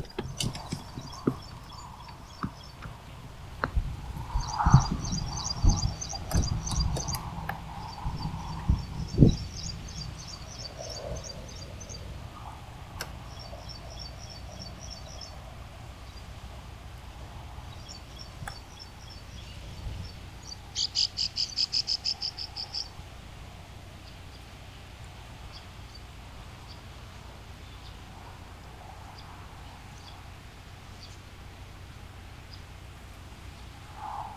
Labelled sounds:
Delicate Prinia (Prinia lepida)
- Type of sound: song